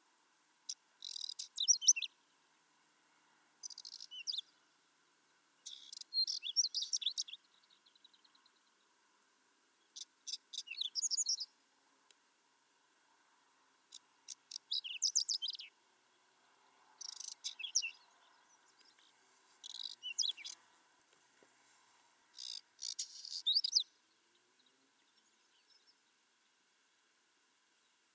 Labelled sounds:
Whinchat (Saxicola rubetra)
- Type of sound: song